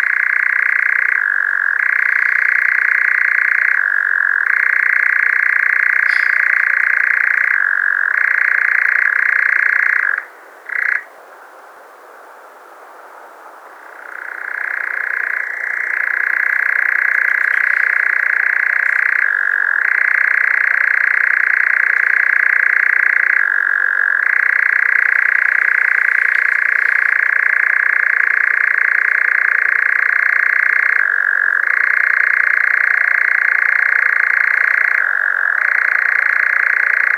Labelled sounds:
European Nightjar (Caprimulgus europaeus)
- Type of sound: song